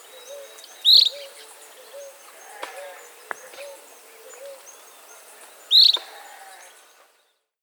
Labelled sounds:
Tropical Pewee (Contopus cinereus)
- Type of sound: call
- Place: Mana Dulce, Cundinamarca, Colombia
- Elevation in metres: 380
- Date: 2020-05-10 17:00